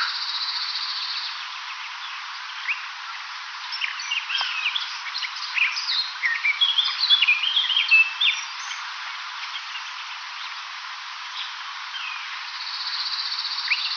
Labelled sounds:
Eurasian Blackcap (Sylvia atricapilla)
- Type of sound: song